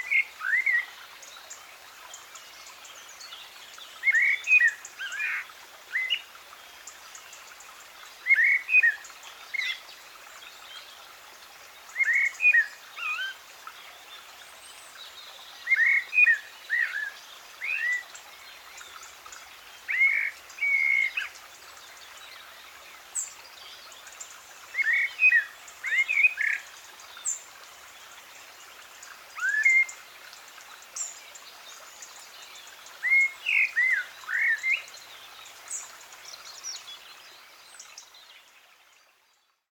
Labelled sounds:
Common Blackbird (Turdus merula)